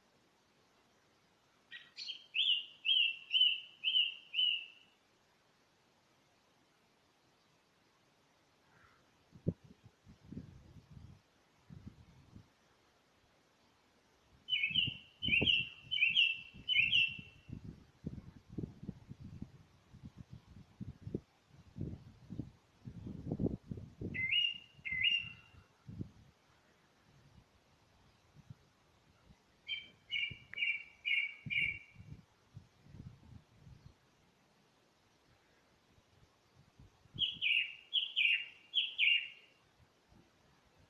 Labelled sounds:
Song Thrush (Turdus philomelos)
- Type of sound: Song